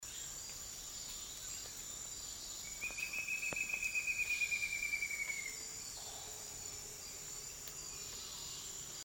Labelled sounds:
Spot-crowned Antvireo (Dysithamnus puncticeps)
- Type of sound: song
- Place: Barro Colorado Island - 50 ha plot, Panama
- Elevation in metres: 170
- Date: 2018-04-29 06:30
- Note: Recording made by the audiomoth